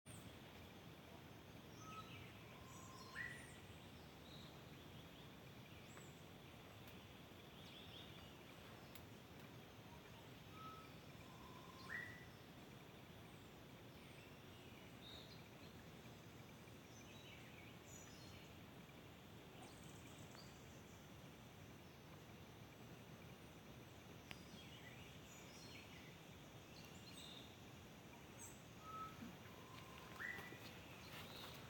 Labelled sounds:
Niceforo's Wren (Thryophilus nicefori)
- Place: Loma Merchán, Bucaramanga, Colombia
- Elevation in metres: 1200
- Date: 2022-07-09 07:00